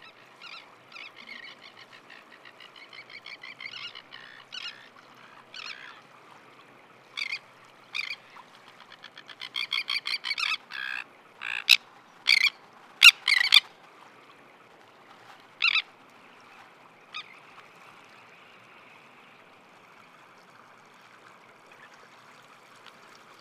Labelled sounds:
Elegant Tern (Thalasseus elegans)